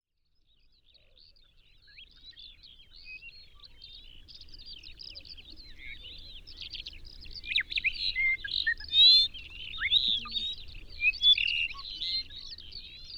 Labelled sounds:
Dupont's Lark (Chersophilus duponti)
- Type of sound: song
- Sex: male
- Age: adult
- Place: Tierra de Sepúlveda (near Carrascal del Río), Segovia, Castilla y León, Spain
- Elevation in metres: 1000
- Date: 2023-05-18 06:00
- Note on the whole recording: Singing from the ground at dawn